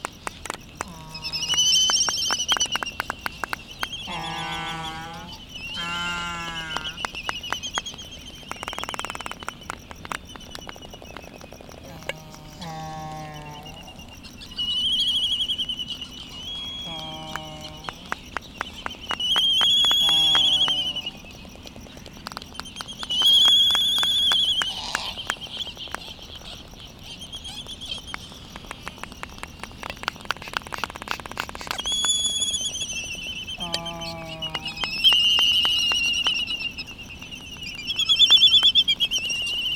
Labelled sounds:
Laysan Albatross (Phoebastria immutabilis)